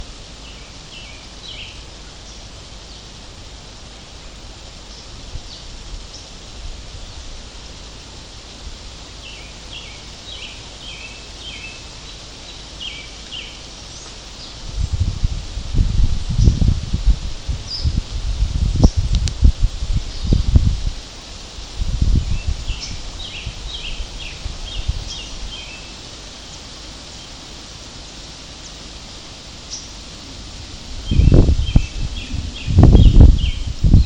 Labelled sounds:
Black-billed Thrush (Turdus ignobilis)
- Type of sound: song
- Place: Guáquira, San Felipe, Yaracuy, Venezuela
- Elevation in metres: 110
- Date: 2016-05-05 16:16
- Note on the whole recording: Borde del bosque ribereño del río Yaracuy, día nublado, dosel